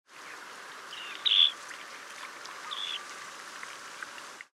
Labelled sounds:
Dunlin (Calidris alpina)
- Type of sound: call, flight call
- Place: Paardenschor, Kallo, Oost-Vlaanderen, Belgium
- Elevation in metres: 0
- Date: 2018-01-30 14:00